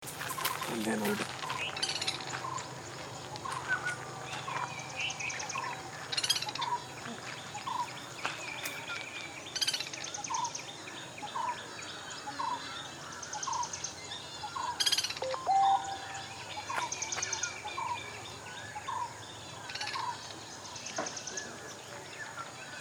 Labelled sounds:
White-naped Woodpecker (Chrysocolaptes festivus)
- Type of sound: call
- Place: Galkadawala Bus Stop (near Galkadawala), Anuradhapura, North Central Province, Sri Lanka
- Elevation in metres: 60
- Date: 2021-03-21 09:30